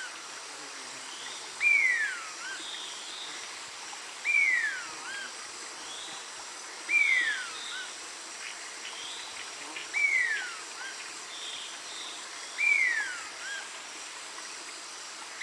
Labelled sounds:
Dusky-tailed Flatbill (Ramphotrigon fuscicauda)
- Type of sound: call